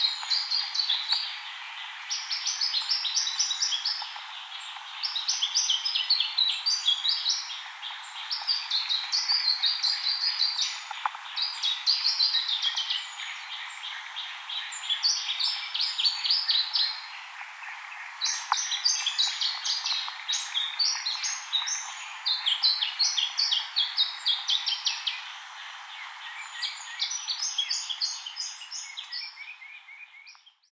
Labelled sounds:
Brown Woodland Warbler (Phylloscopus umbrovirens)
- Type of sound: song